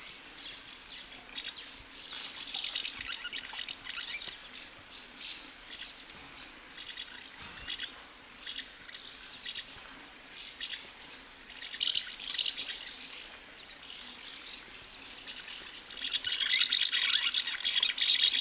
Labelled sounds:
Common House Martin (Delichon urbicum)
- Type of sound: begging call, call, song
- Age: adult, nestling
- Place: Rodersdorf, Dorneck, Solothurn, Switzerland
- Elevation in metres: 380
- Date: 2020-07-07 21:00
- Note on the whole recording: birds near and at the nests